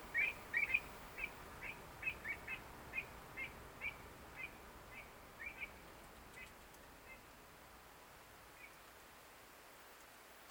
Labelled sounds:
Pied Avocet (Recurvirostra avosetta)
- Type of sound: nocturnal flight call